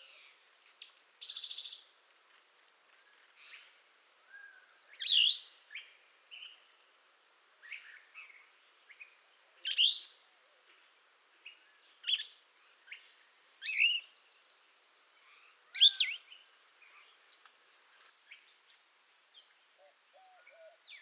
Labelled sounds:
Cassin's Vireo (Vireo cassinii)
- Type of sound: song